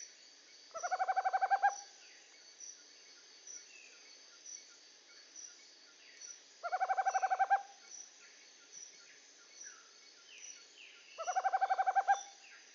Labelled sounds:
Tropical Screech Owl (Megascops choliba)
- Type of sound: song